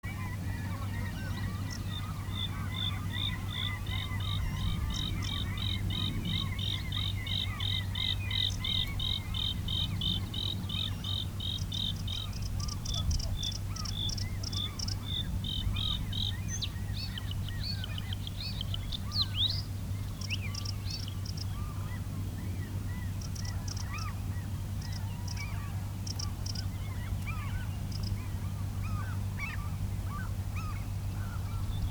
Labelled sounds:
Bluethroat (Luscinia svecica)
- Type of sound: song
- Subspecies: svecica
- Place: Zapolyarnyy rayon, Nenetskiy, Russian Federation
- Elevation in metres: 0
- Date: 2017-06-22 23:00